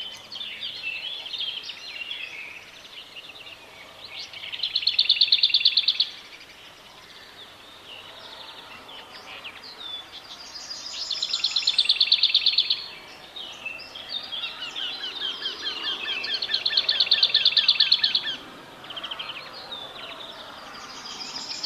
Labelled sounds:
Lesser Whitethroat (Curruca curruca)
- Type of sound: song